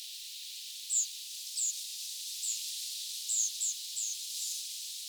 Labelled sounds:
Olive-backed Pipit (Anthus hodgsoni)
- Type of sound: call
- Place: Baikal Ringing Station, Tankhoy, Irkutsk, Russian Federation
- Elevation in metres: 440
- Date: 2018-05-23 11:30